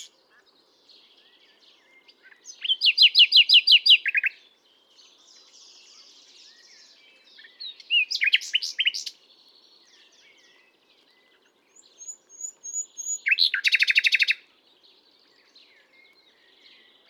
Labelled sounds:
Common Nightingale (Luscinia megarhynchos)
- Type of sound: song